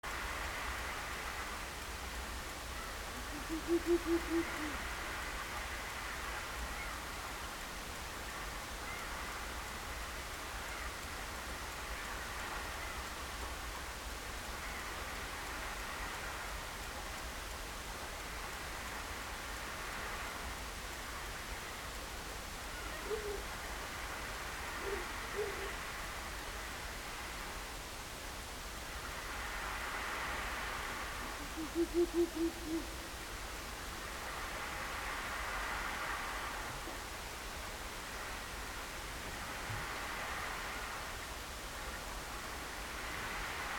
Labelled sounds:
Ural Owl (Strix uralensis)
- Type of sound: song
- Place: Khasanskiy rayon, Primorskiy kray, Russian Federation
- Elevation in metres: 30
- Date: 2016-04-27 09:00